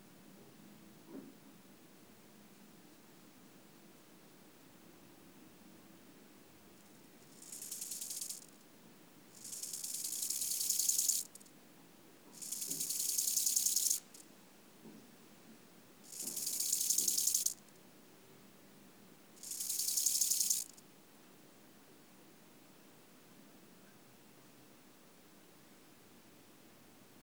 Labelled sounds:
Eisentraut's Bow-winged Grasshopper (Chorthippus eisentrauti)
- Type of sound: calling song